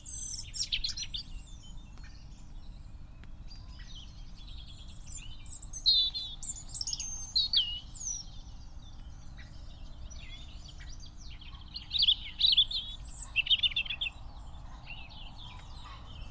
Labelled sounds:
European Robin (Erithacus rubecula)
- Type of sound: song